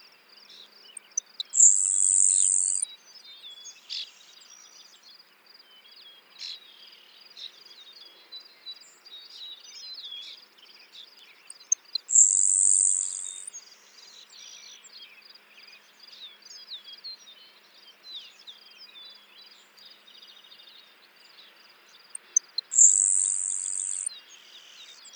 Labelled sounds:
Grasshopper Sparrow (Ammodramus savannarum)
- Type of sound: song